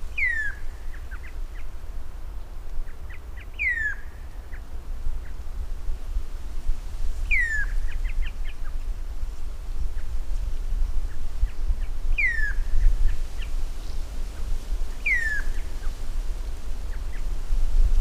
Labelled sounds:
Chestnut-crowned Antpitta (Grallaria ruficapilla)
- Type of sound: call